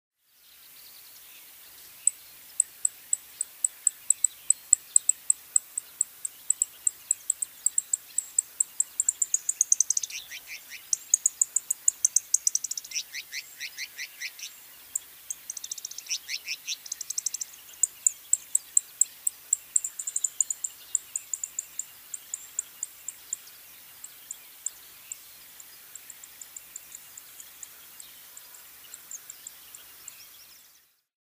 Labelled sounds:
Bell's Sparrow (Artemisiospiza belli)
- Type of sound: call
- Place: Proctor Valley Rd, San Diego County, California, United States
- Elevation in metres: 170
- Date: 2020-04-20 08:41